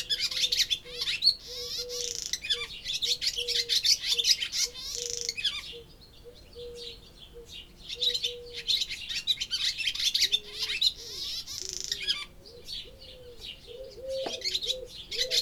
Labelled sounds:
Barn Swallow (Hirundo rustica)
- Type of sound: call